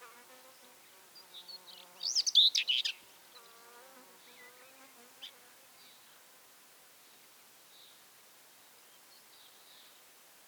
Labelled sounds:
Common Whitethroat (Curruca communis)
- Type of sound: song